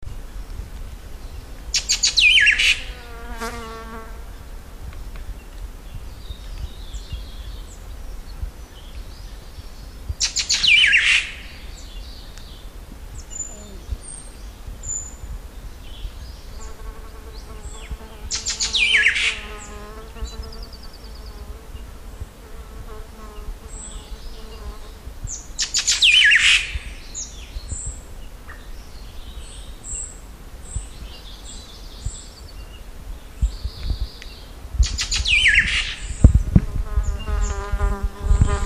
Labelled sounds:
Malia (Malia grata)
- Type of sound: call
- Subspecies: stresemanni
- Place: Gunung Rorekautimbu, Central Sulawesi, Indonesia
- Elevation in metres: 2300
- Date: 2009-12-06